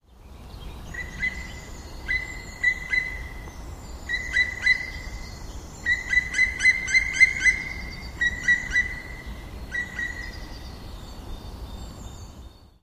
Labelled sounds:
Black Woodpecker (Dryocopus martius)
- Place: Forêt de Soignes, Belgium
- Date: 2012-04-29 10:30